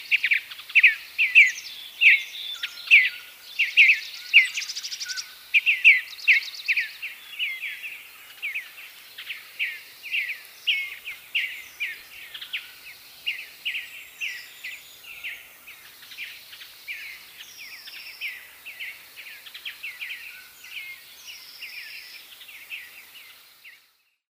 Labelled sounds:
Western Bluebird (Sialia mexicana)